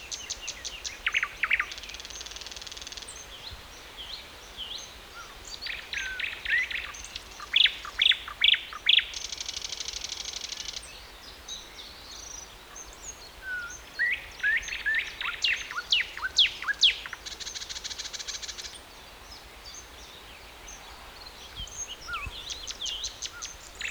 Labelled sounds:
Thrush Nightingale (Luscinia luscinia)
- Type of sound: song
- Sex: male
- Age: adult
- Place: Kolindbro Enge, Denmark
- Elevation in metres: 0
- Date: 2023-06-11 20:47